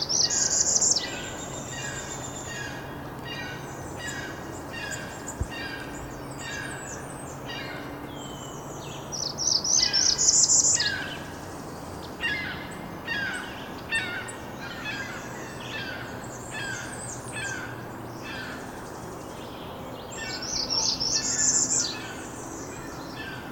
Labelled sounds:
Northern Parula (Setophaga americana)
- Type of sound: song